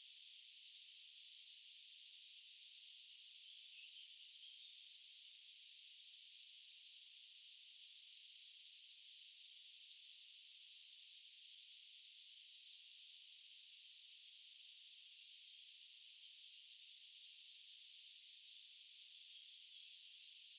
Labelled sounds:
European Robin (Erithacus rubecula)
- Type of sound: call